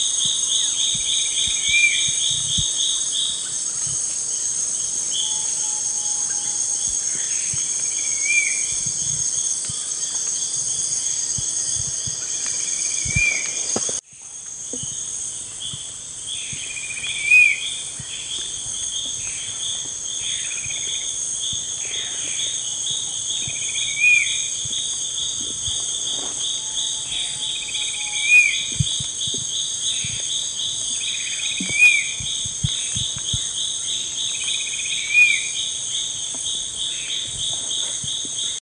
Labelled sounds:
Spot-winged Antshrike (Pygiptila stellaris)
- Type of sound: song